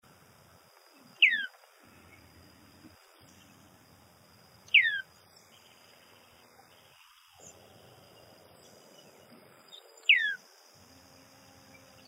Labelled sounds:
Large Elaenia (Elaenia spectabilis)
- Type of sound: call
- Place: Rio Camanducaia, Amparo, São Paulo, Brazil
- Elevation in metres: 750
- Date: 2014-12-11 06:30